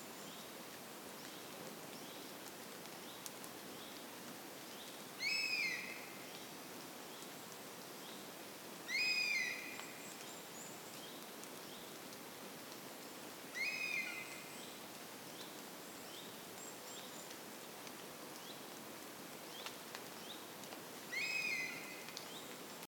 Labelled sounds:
European Honey Buzzard (Pernis apivorus)
- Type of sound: call